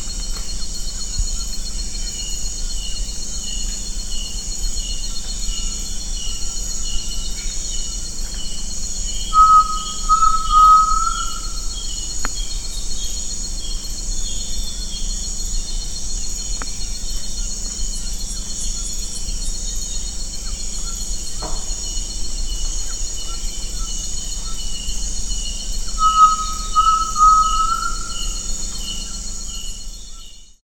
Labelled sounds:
Undulated Tinamou (Crypturellus undulatus)
- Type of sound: song